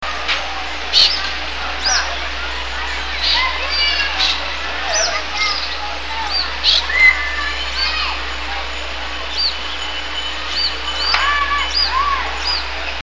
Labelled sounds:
Peach-fronted Parakeet (Eupsittula aurea)
- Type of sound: call
- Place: Parque Treze de Maio, Recife, state of Pernambuco, Brazil
- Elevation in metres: 0
- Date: 2006-11-11 16:50
- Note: A couple at cannopy of Licacia tomentosa